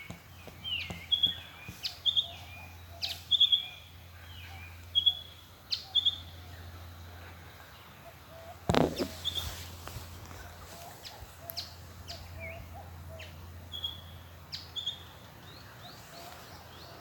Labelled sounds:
White-throated Honeyeater (Melithreptus albogularis)
- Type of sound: song
- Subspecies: albogularis
- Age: adult
- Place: Moth Block (Casuarina Coastal Reserve Land Care Group) (near Tiwi), Darwin Municipality, Northern Territory, Australia
- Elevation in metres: 10
- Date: 2021-10-19 07:45